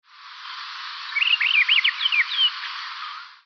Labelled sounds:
Sombre Greenbul (Andropadus importunus)
- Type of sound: song
- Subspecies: insularis
- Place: Del Monte Estate (south), Thika, Kenya
- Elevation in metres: 1350
- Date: 2014-11-11 11:10